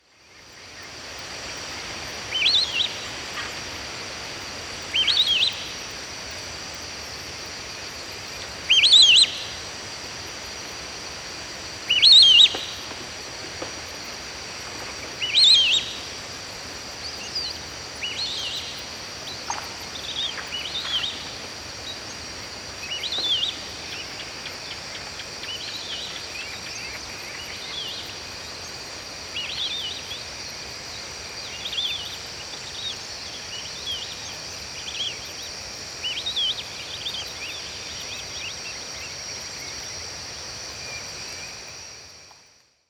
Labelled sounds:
Spotted Whistling Duck (Dendrocygna guttata)
- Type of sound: call
- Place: Twelve Mile Lagoon, Lakefield National Park, Queensland, Australia
- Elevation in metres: 50
- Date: 2018-09-04 00:30